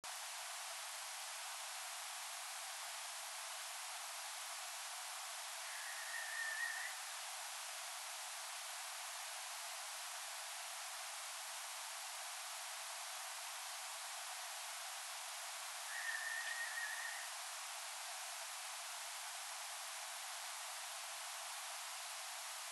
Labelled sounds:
Western Barn Owl (Tyto alba)
- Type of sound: flight call
- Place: Ternate (near Pacit), Provincia di Varese, Lombardia, Italy
- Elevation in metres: 300
- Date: 2017-09-27 22:20